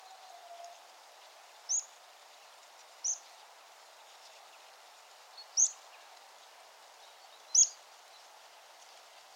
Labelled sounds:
Water Pipit (Anthus spinoletta)
- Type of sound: flight call
- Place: Arrondissement du Mans (near Neuville-sur-Sarthe), Sarthe, Pays de la Loire, France
- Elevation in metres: 120
- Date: 2023-10-14 10:30